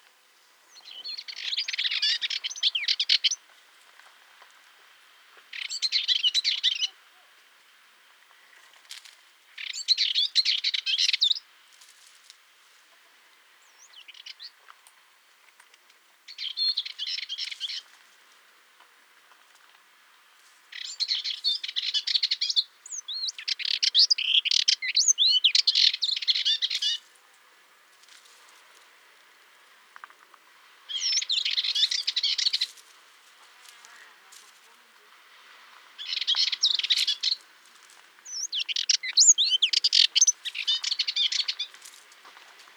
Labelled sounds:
Dartford Warbler (Curruca undata)
- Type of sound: song
- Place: Rogliano, Haute-Corse, Corse, France
- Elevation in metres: 0
- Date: 2019-04-13 07:00